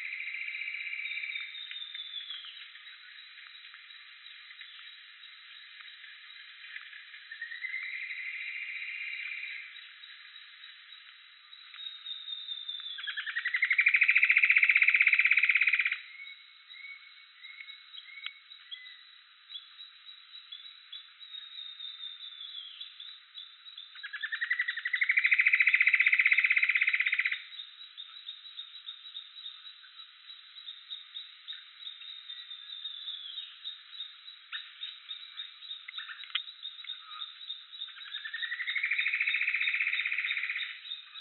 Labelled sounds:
Plumbeous Antbird (Myrmelastes hyperythrus)
- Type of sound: song